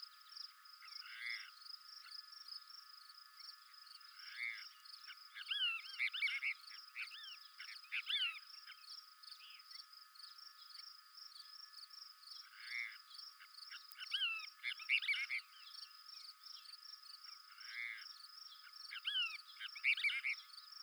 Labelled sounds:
Cassin's Kingbird (Tyrannus vociferans)